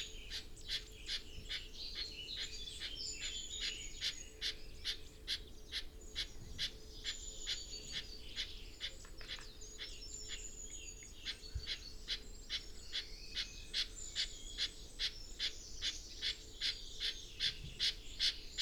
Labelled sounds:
Red-legged Partridge (Alectoris rufa)
- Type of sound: call